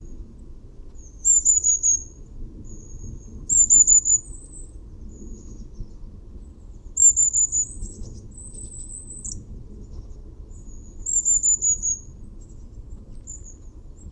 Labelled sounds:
Long-tailed Tit (Aegithalos caudatus)
- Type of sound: call
- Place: Bennekomse Bos, Netherlands
- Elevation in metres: 50
- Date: 2011-10-29